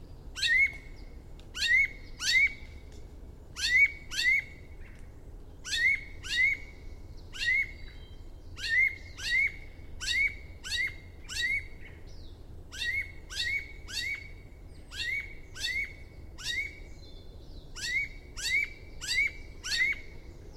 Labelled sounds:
White-throated Thrush (Turdus assimilis)
- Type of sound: call
- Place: Mex DF entrance Desierto de los Leones, Mexico
- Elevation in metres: 2900
- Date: 2015-06-15 09:00
- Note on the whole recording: Wildtronics, amplyfication microphone